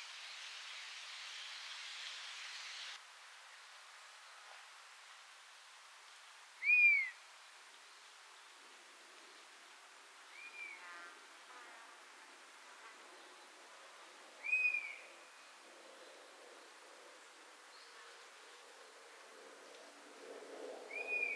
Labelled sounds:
European Honey Buzzard (Pernis apivorus)
- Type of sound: flight call